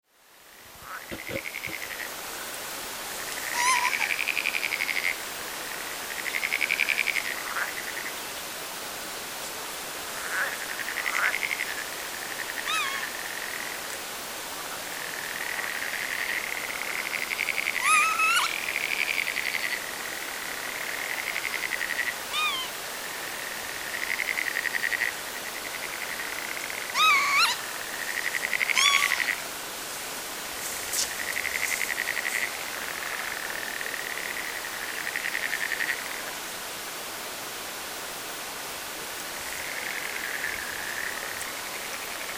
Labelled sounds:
Northern Lapwing (Vanellus vanellus)
- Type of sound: alarm call
- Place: Całowanie Peatland, Mazowieckie, Poland
- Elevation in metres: 150
- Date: 2009-06-05 21:30